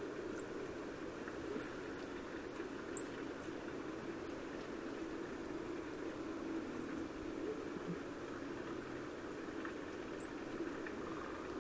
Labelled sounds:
Goldcrest (Regulus regulus)
- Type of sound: call